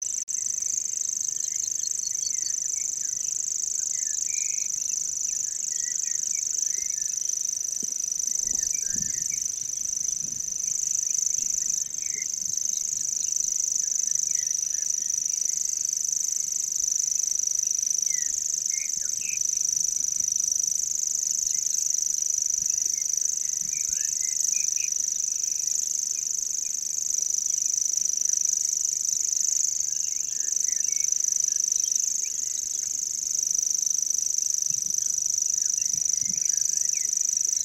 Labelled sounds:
Common Grasshopper Warbler (Locustella naevia)
- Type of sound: song
- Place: Dahme-Spreewald (near Heidesee), Brandenburg, Germany
- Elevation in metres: 40
- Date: 2015-05-27 04:05